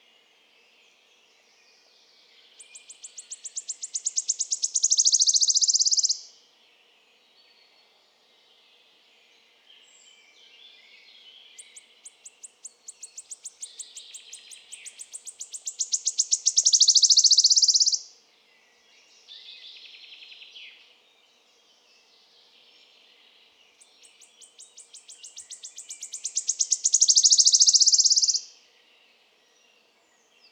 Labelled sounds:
Wood Warbler (Phylloscopus sibilatrix)
- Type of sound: song